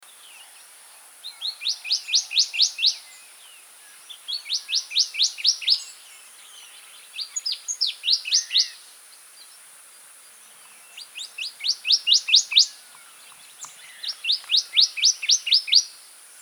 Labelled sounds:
Brown Woodland Warbler (Phylloscopus umbrovirens)
- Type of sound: song
- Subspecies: dorcadichroa
- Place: Arusha National Park, big clearing above Fig Tree, Arusha Region, Tanzania
- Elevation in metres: 2000
- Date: 2017-11-10 07:26